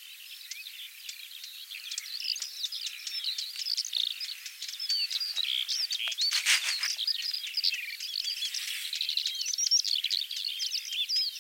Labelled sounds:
Lesser Whitethroat (Curruca curruca)